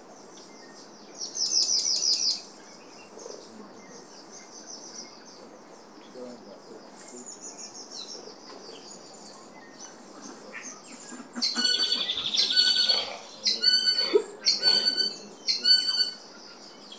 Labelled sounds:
North Island Saddleback (Philesturnus rufusater)
- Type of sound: song